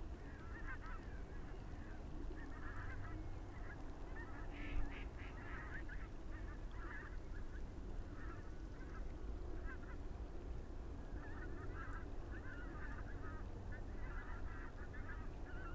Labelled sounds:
Pink-footed Goose (Anser brachyrhynchus)